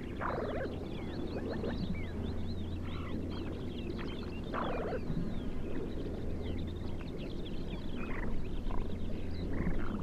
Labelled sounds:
Black-bellied Sandgrouse (Pterocles orientalis)
- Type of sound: call
- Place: Taukum desert, Kazakhstan
- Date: 2023-05-26 07:00